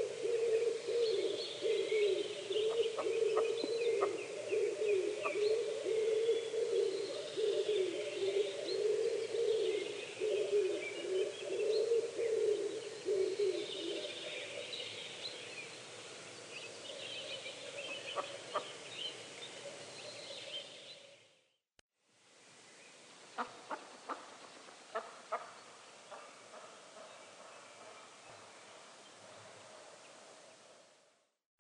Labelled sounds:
Western Capercaillie (Tetrao urogallus)
- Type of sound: call